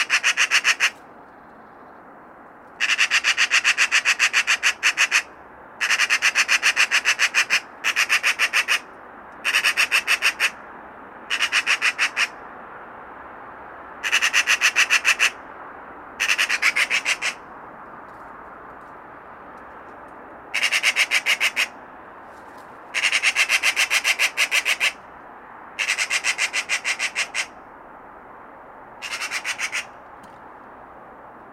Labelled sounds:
Eurasian Magpie (Pica pica)
- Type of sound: alarm call